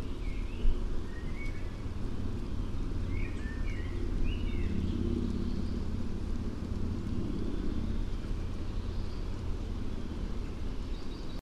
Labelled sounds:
Wood Warbler (Phylloscopus sibilatrix)
- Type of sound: song